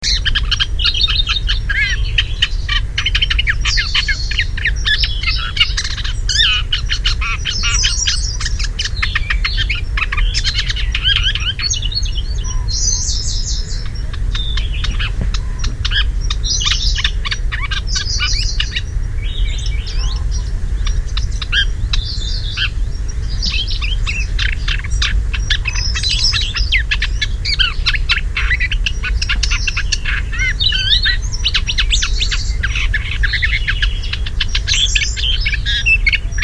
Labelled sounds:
Thick-billed Warbler (Arundinax aedon)
- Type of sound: song
- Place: Happy Island, Hebei, China
- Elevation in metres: 0